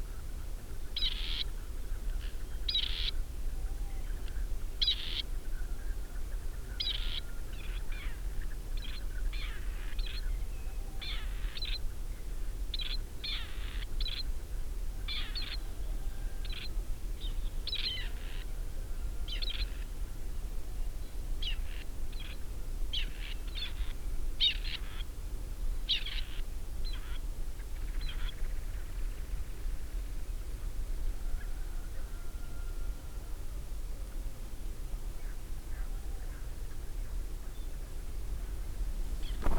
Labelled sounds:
Grey Partridge (Perdix perdix)
- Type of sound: call